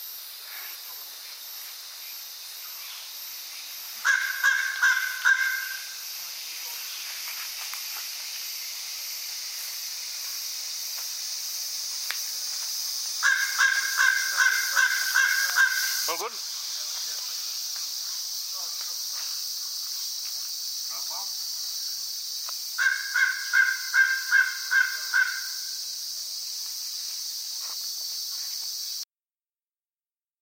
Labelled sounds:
Bismarck Crow (Corvus insularis)
- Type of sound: call